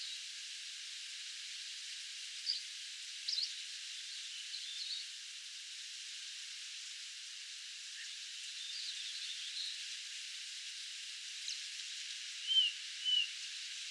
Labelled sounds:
American Dusky Flycatcher (Empidonax oberholseri)
- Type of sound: song